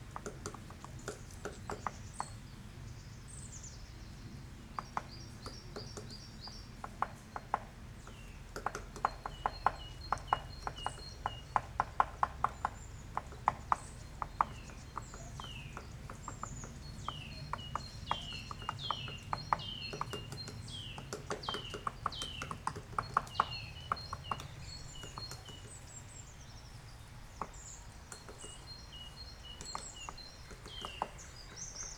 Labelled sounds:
Great Spotted Woodpecker (Dendrocopos major)
- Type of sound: call